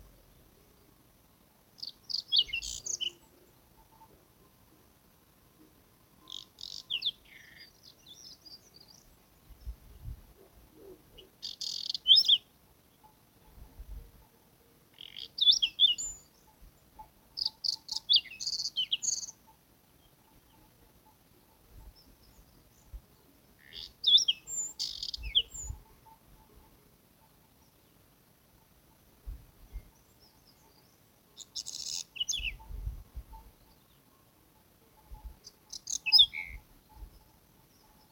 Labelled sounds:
Whinchat (Saxicola rubetra)
- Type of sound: song
- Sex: male
- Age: adult
- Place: Camín Real de la Mesa (near Cabrillanes), Asturias, Castilla y León, Spain
- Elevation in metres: 1500
- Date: 2022-05-06 8:50